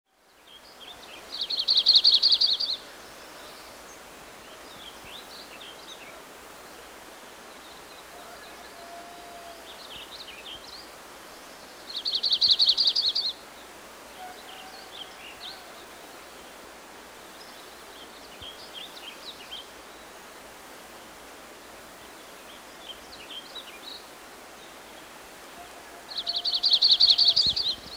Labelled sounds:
Audubon's Warbler (Setophaga auduboni)
- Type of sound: song
- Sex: male
- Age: adult
- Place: Tyaughton Lake, British Columbia, Canada
- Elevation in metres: 1000
- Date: 1991-06-24 07:00
- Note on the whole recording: Two Sennheiser mics. Analog cassette tape